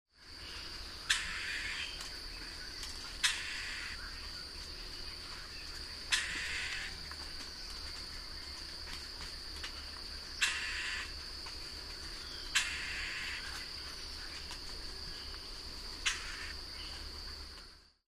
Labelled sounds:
Fire-crested Alethe (Alethe castanea)
- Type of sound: call
- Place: Semuliki National Park, Bundibugyo, Western Region, Uganda
- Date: 2022-06-22 06:30
- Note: Scolding call